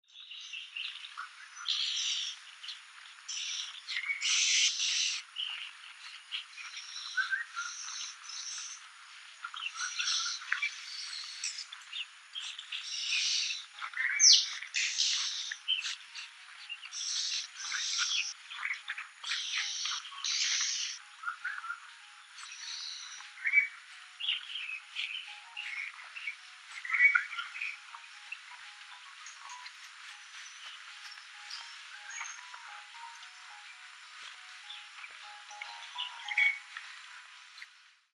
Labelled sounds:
Streak-breasted Scimitar Babbler (Pomatorhinus ruficollis)
- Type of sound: song
- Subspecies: stridulus
- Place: Tianzhu Mountain Forest Park, Xiamen, Fujian, China
- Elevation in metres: 60
- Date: 2020-07-31 13:00